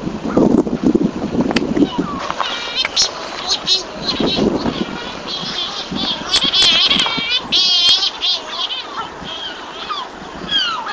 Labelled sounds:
Cory's Shearwater (Calonectris borealis)
- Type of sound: song